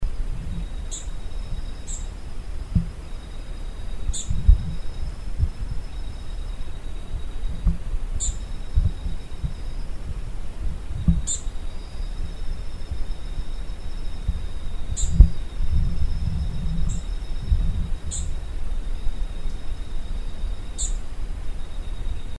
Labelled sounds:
Golden-crowned Warbler (Basileuterus culicivorus)
- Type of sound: call
- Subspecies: hypoleucus
- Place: FLONA da Ipanema, Ipero, Brazil
- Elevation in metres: 550
- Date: 2011-05-18 08:00